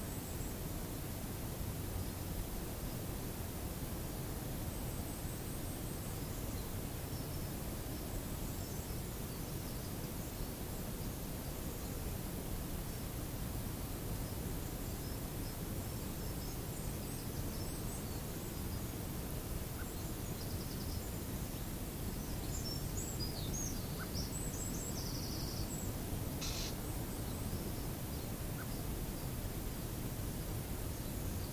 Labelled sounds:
Eurasian Reed Warbler (Acrocephalus scirpaceus)
- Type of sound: call